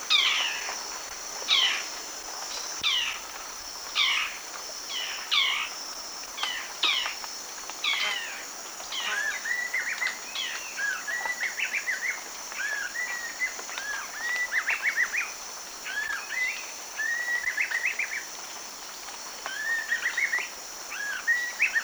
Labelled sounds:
Coraya Wren (Pheugopedius coraya)